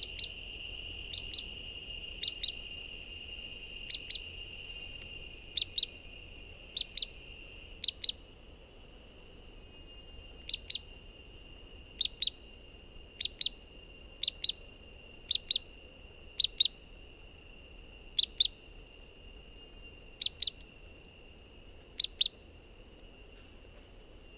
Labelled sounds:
Scaled Antbird (Drymophila squamata)
- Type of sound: call